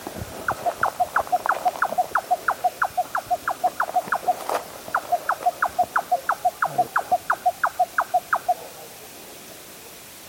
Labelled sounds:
Jungle Nightjar (Caprimulgus indicus)
- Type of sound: song
- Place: Tamhini, Pune, India
- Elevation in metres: 600
- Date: 2011-03-16 00:01